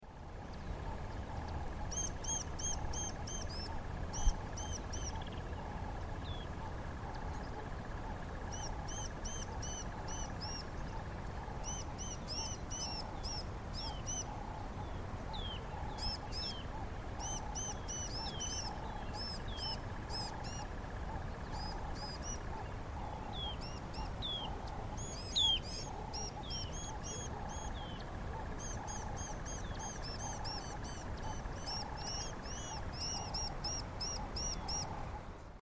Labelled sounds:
Tawny-flanked Prinia (Prinia subflava)
- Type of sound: call
- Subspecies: affinis
- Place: Mbabane, Swaziland
- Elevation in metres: 1250
- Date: 2010-06-12 07:15